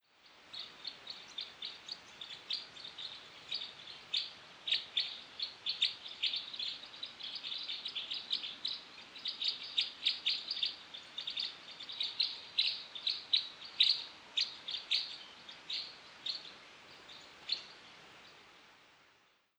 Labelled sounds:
Red Crossbill (Loxia curvirostra)
- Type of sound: flight call
- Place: Umeå stad, Västerbottens län, Sweden
- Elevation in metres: 10
- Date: 2021-08-28 13:00